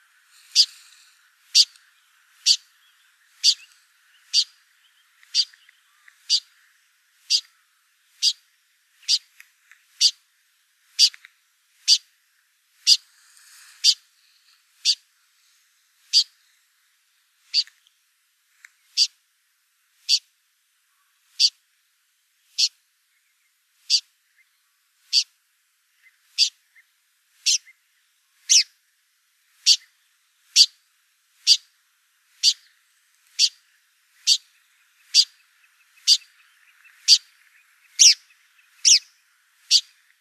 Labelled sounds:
Blyth's Pipit (Anthus godlewskii)